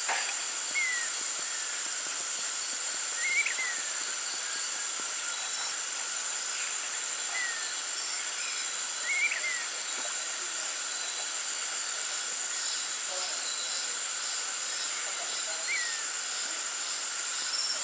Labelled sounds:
Swainson's Flycatcher (Myiarchus swainsoni)
- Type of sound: song